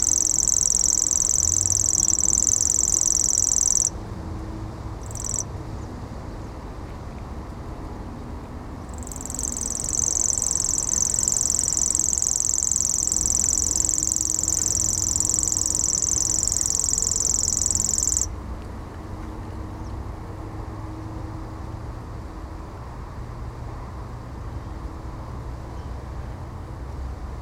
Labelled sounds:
Common Grasshopper Warbler (Locustella naevia)
- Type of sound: song